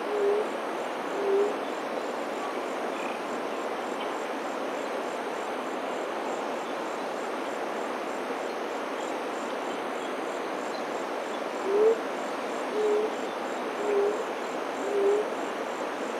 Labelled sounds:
Black-billed Coucal (Centropus bernsteini)
- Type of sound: song